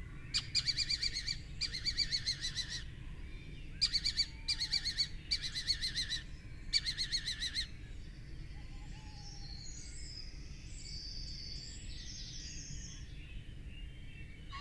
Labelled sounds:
Little Owl (Athene noctua)
- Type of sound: call